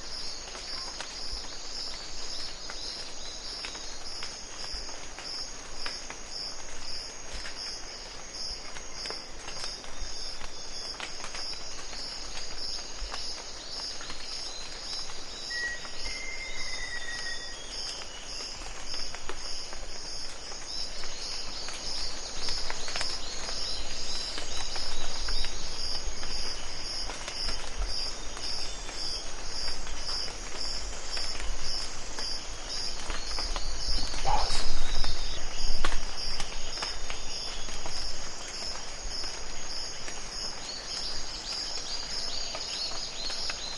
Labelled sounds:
Black-faced Antthrush (Formicarius analis)
- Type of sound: song